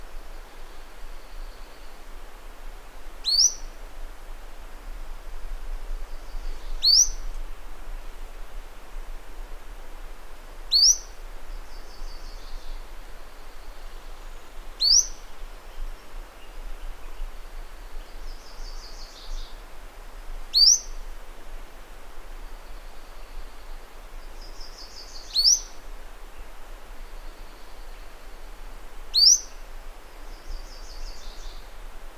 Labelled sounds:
Cordilleran Flycatcher (Empidonax occidentalis)
- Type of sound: Male Position Note, call
- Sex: male
- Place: Waterton Lakes National Park, Red Rock Canyon, Alberta, Canada
- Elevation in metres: 1500
- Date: 2016-07-06 07:00
- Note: Western Flycatcher (not Pacific-slope, nor Cordilleran, but intermediate between the two). Confirmed by Dr. Arch McCallum Aug 4, 2016. See also XC358841. Background noise: Wind in aspen trees